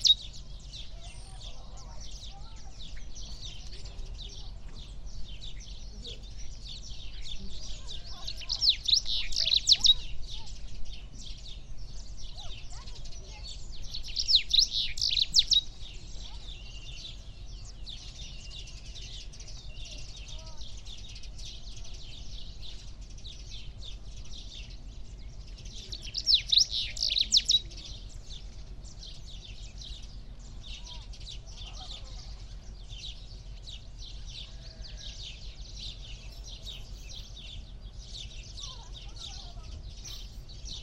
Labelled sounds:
House Bunting (Emberiza sahari)
- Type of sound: song